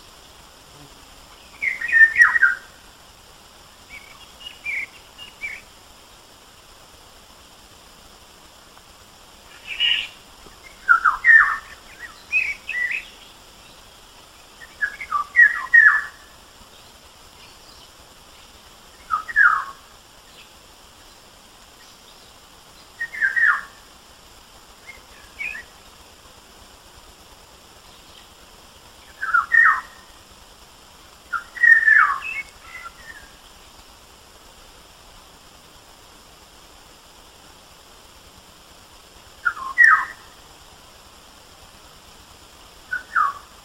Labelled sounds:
Eurasian Golden Oriole (Oriolus oriolus)
- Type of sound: song